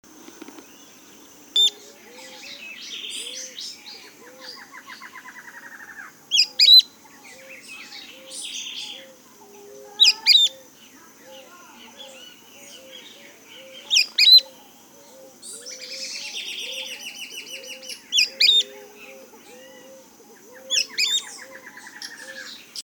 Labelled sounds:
Sooty-fronted Spinetail (Synallaxis frontalis)
- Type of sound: call, song
- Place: Januária, Minas Gerais, Brazil
- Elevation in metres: 800
- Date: 2002-02-10 09:05